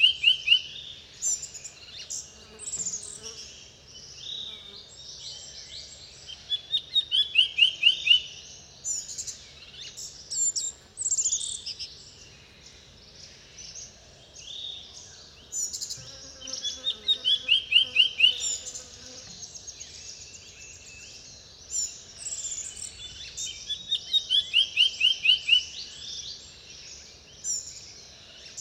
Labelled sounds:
Black-headed Cuckooshrike (Lalage melanoptera)